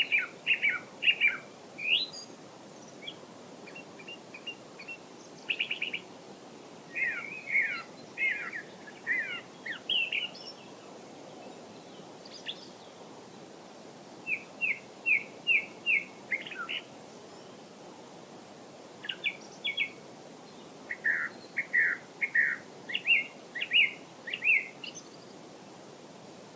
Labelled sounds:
Song Thrush (Turdus philomelos)
- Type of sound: song